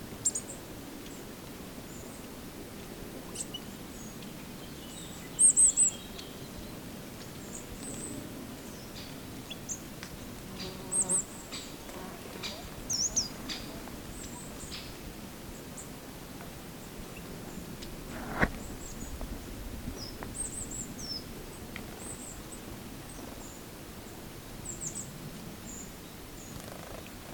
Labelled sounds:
Long-tailed Tit (Aegithalos caudatus)
- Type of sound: call